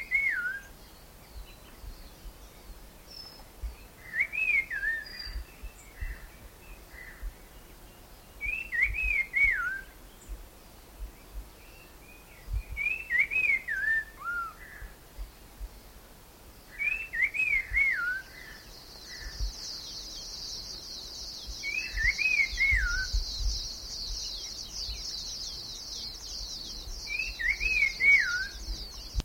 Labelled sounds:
Scarlet-faced Liocichla (Liocichla ripponi)
- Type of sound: song